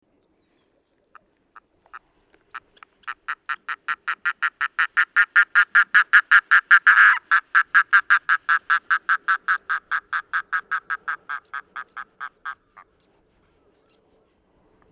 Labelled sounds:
Red-throated Loon (Gavia stellata)
- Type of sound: call
- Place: Gaswell Road, Barrow, North Slope Borough, Alaska, United States
- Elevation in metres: 0
- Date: 2014-06-28 10:20
- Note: natural vocalization; calls in flight from a bird flying over open, wet tundra